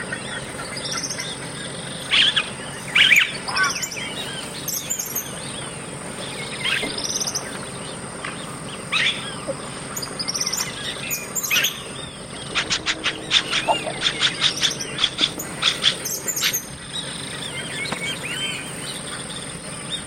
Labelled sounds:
Yellow-rumped Cacique (Cacicus cela)
- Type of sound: call, song
- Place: Modulos de Apure, Venezuela
- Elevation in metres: 90
- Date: 2010-02-09 06:00